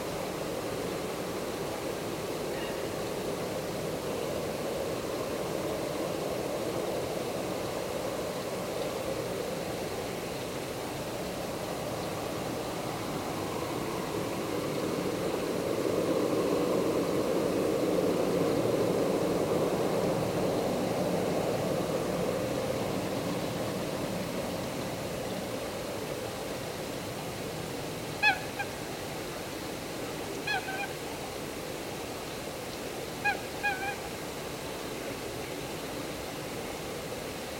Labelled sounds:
Eurasian Coot (Fulica atra)
- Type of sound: call, flight call, nocturnal flight call
- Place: Great Britain (near Meppershall), Central Bedfordshire, England, United Kingdom
- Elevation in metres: 70
- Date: 2020-04-24 00:35